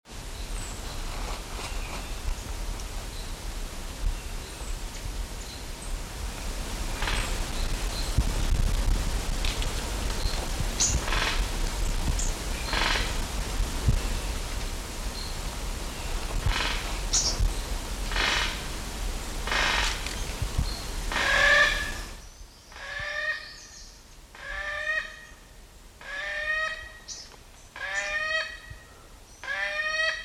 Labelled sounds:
Black-billed Mountain Toucan (Andigena nigrirostris)
- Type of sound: call
- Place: Área La Ceja/Toche, Colombia
- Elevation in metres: 2800
- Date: 1998-06-18